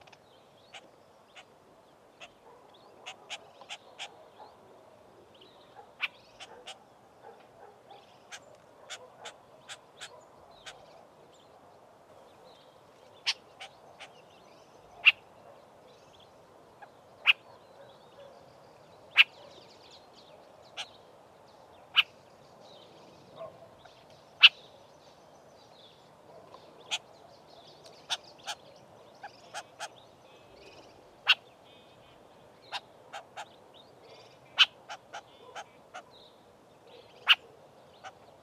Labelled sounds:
Southern Tchagra (Tchagra tchagra)
- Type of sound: call